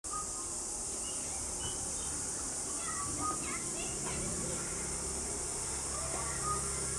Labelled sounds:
Indian Cuckoo (Cuculus micropterus)
- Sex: male
- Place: Dhado-Carambolim, North Goa, Goa, India
- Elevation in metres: 0
- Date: 2021-05-02 11:30